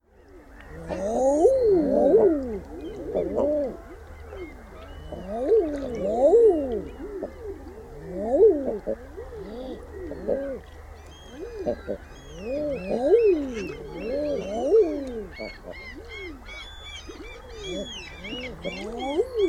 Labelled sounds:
Common Eider (Somateria mollissima)
- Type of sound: call, song
- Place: Lövöbådan, Västerbottens län, Sweden
- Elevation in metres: 0
- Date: 2020-04-22 06:30